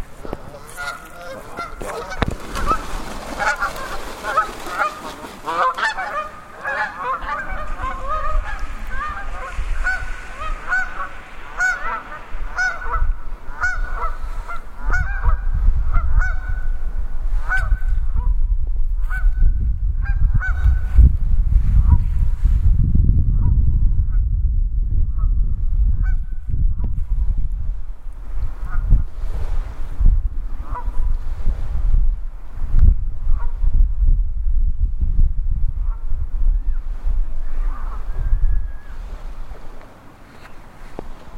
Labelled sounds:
Canada Goose (Branta canadensis)